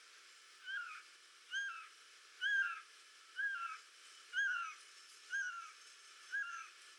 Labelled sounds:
Great Spotted Cuckoo (Clamator glandarius)
- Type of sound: nocturnal flight call
- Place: Montpellier, Hérault, Languedoc-Roussillon, France
- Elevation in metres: 50
- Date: 2020-03-29 00:59